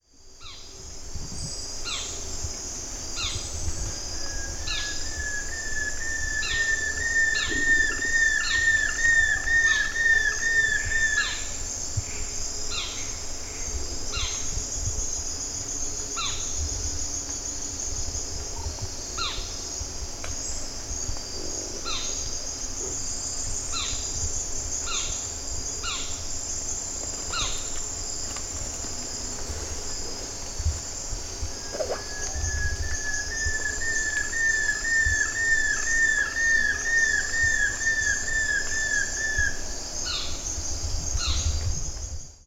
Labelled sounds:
Black-throated Antshrike (Frederickena viridis)
- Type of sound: song
- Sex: female
- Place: Close to Ramal do Pau Rosa, Manaus, Amazonas, Brazil
- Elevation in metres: 100
- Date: 2017-10-28 07:00